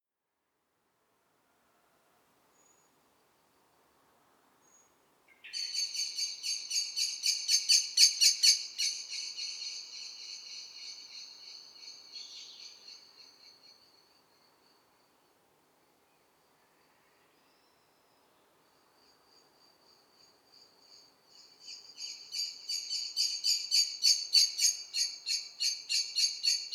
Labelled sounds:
Common Blackbird (Turdus merula)
- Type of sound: alarm call, flight call
- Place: Santa Maria, Mato Santo Espírito(near Tavira), Tavira, Faro, Portugal
- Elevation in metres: 30
- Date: 2020-02-24 04:55